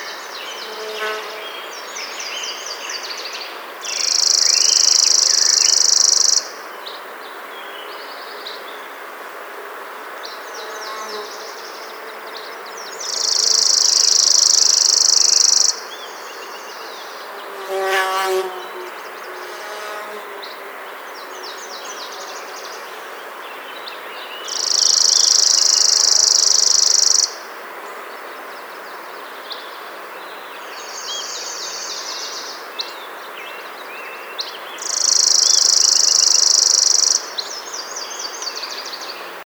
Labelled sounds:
Chipping Sparrow (Spizella passerina)
- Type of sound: song